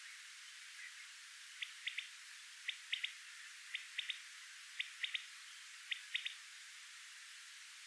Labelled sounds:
Common Quail (Coturnix coturnix)
- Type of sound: nocturnal flight call, song
- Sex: male
- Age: adult
- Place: Tombeek Kerkstraat (near Overijse), Vlaams-Brabant, Vlaanderen, Belgium
- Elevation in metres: 50
- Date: 2021-06-08 00:30